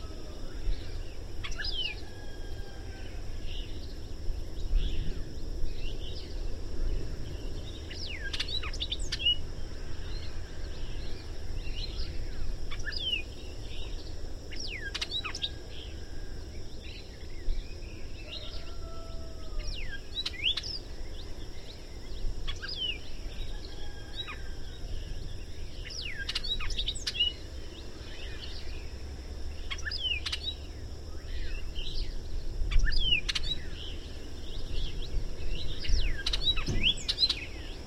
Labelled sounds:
Hooded Oriole (Icterus cucullatus)